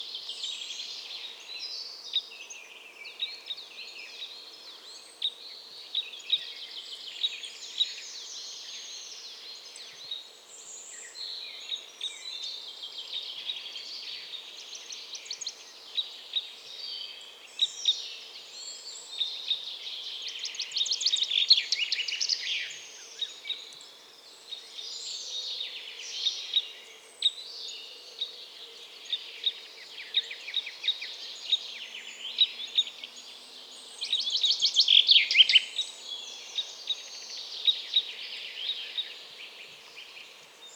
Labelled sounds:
Red Crossbill (Loxia curvirostra)
- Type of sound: flight call
- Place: Grande-Rivière Château, Jura, Bourgogne-Franche-Comté, France
- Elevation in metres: 1100
- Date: 2021-03-31 07:30